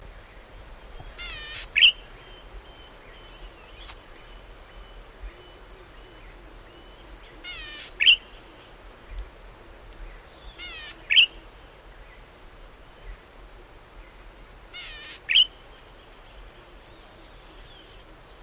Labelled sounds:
Golden-headed Cisticola (Cisticola exilis)
- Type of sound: song
- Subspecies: rusticus
- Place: Buru, Indonesia
- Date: 1999-01-01